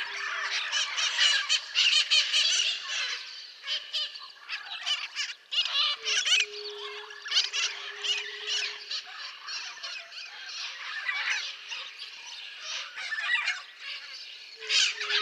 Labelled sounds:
Mitred Parakeet (Psittacara mitratus)
- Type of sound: call